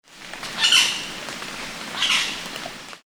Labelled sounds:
Ochre-backed Woodpecker (Celeus ochraceus)
- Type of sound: chamado
- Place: RPPN Rio do Brasil, Porto Seguro-BA, Bahia, Brazil
- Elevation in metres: 70
- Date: 2017-07-04 07:40
- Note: remarks:Macho adulto; habitat:Mata Atlântica - baixada; recorder:Sony PCM-M10; microphone:Sennheiser ME-066; volume setting:6.; weather:Nublado